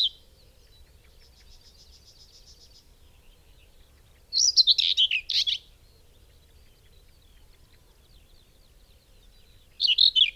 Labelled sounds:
Common Whitethroat (Curruca communis)